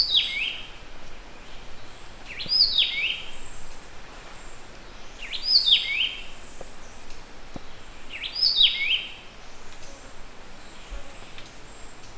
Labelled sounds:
Puerto Rican Vireo (Vireo latimeri)
- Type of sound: song